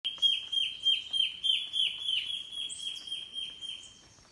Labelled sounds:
Zeledon's Antbird (Percnostola zeledoni)
- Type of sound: song
- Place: Mindo (near San Carlos), San Miguel de los Bancos, Pichincha, Ecuador
- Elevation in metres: 1500
- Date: 2019-02-18 09:00